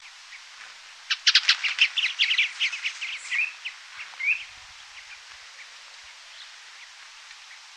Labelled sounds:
Western Bluebird (Sialia mexicana)
- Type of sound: call
- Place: Anza-Borrego desert, CA, United States
- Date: 2007-02-20 07:20
- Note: ID certainty 100%. (Archiv. tape 500 side A track 460 seq. B)